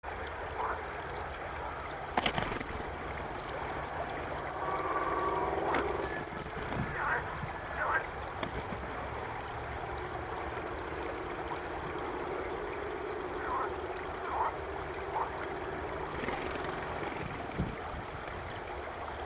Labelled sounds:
Common Kingfisher (Alcedo atthis)
- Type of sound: call
- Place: Kitab, Kitab District, Kashkadarya Province, Uzbekistan
- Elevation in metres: 650
- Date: 2014-05-11 07:00